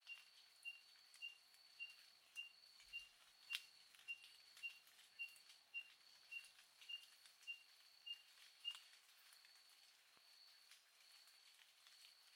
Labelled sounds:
West African Wattle-eye (Platysteira hormophora)
- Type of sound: song
- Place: Libassa Ecolodge, Margibi, Liberia
- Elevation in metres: 10
- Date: 2015-05-31 08:00
- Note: Recorded during light rain. Song or call? Only a female was seen. Generally considered a subspecies (hormophora) of Chestnut Wattle-eye